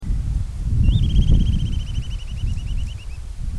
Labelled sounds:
Grey-backed Tachuri (Polystictus superciliaris)
- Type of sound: song
- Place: Dores do Rio Preto, Espirito Santo, Brazil
- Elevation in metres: 1950
- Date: 2014-02-22 07:30